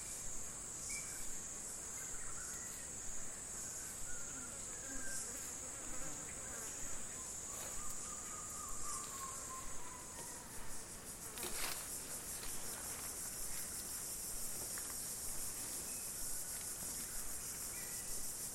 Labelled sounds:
Red-tailed Bristlebill (Bleda syndactylus)